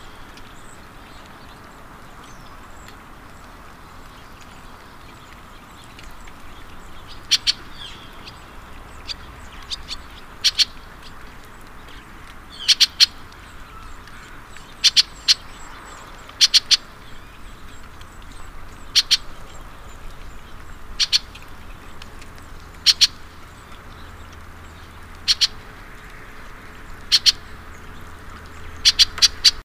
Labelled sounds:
Red-winged Blackbird (Agelaius phoeniceus)
- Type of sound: begging call